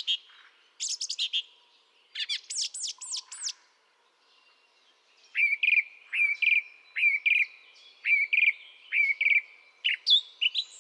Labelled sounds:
Song Thrush (Turdus philomelos)
- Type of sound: song